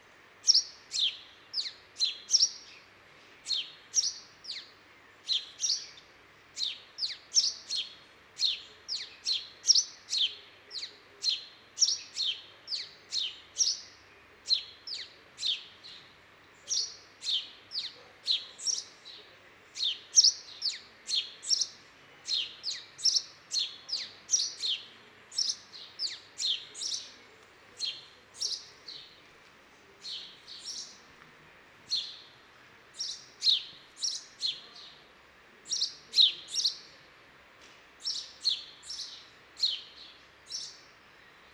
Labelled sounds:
House Sparrow (Passer domesticus)
- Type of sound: song
- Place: Arrondissement de Prades (near Villefranche-de-Conflent), Pyrénées-Orientales, Occitanie, France
- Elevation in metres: 440
- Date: 2021-03-27 14:44